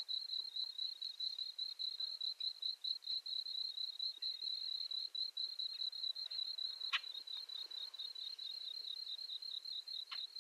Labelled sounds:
Scott's Oriole (Icterus parisorum)